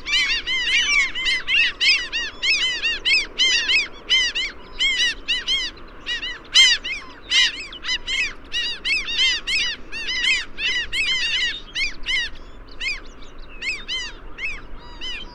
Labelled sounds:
Common Gull (Larus canus)